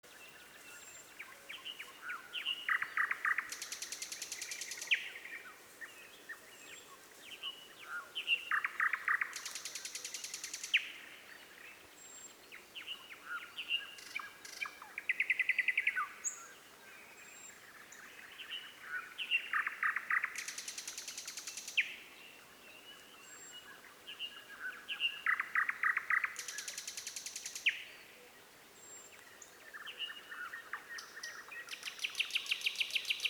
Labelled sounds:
Thrush Nightingale (Luscinia luscinia)
- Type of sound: song
- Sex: male
- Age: adult
- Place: Yamanchurino, Yalchiksky District, Chuvashia Republic, Russian Federation
- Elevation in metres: 100
- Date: 2023-05-26 04:30